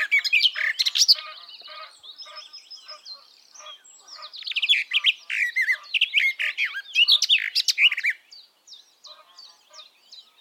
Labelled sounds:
Garden Warbler (Sylvia borin)